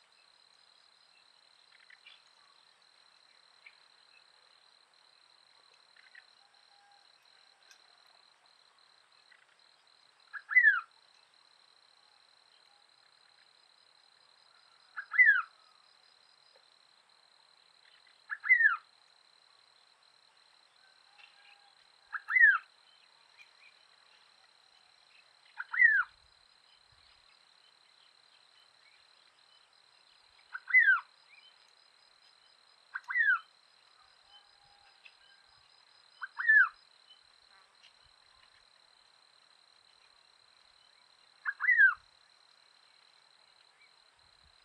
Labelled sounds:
Chestnut-capped Babbler (Timalia pileata)
- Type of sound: song